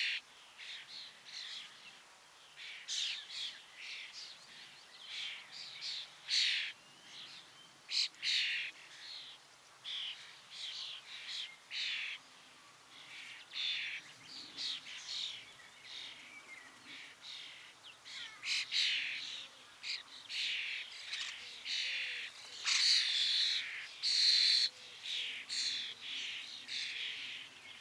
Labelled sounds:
Common Starling (Sturnus vulgaris)
- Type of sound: begging call